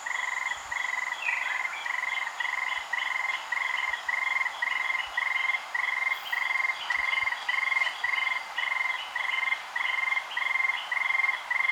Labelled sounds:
Tatama Tapaculo (Scytalopus alvarezlopezi)
- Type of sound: song